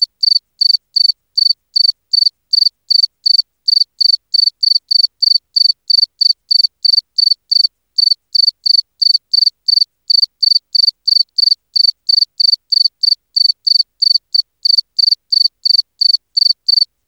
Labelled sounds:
Two-spotted Cricket (Gryllus bimaculatus)
- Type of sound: calling song